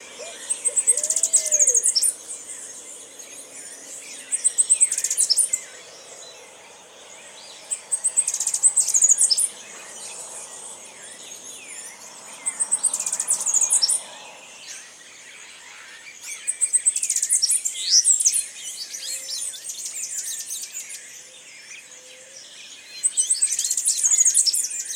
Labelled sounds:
Bananaquit (Coereba flaveola)
- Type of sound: song
- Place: near Arnos Vale, Tobago, Trinidad & Tobago
- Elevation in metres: 30
- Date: 2013-05-09 05:30